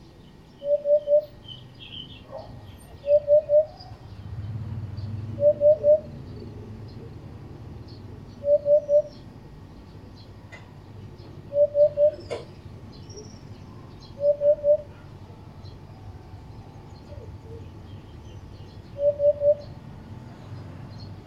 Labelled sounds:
Eurasian Hoopoe (Upupa epops)
- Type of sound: song
- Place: Lampang, Mueang Lampang District, Lampang, Thailand
- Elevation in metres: 240
- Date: 2021-05-07 08:00